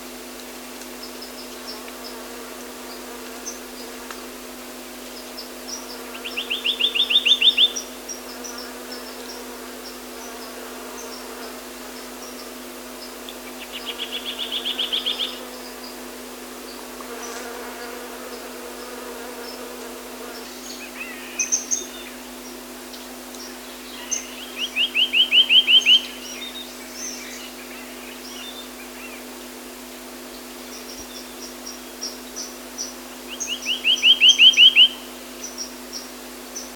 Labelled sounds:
Reunion Cuckooshrike (Lalage newtoni)
- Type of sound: song